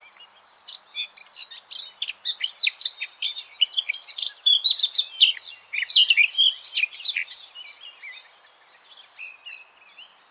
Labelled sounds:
Eurasian Blackcap (Sylvia atricapilla)
- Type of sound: song
- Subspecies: atricapilla
- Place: Wallbach AG, Switzerland
- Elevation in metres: 293
- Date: 2010-06-14 08:20
- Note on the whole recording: male atypical (plastic/advertising?) song, visited by curious female while singing